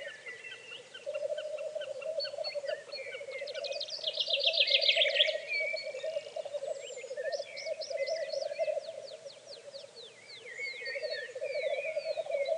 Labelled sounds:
Black Grouse (Lyrurus tetrix)
- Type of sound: song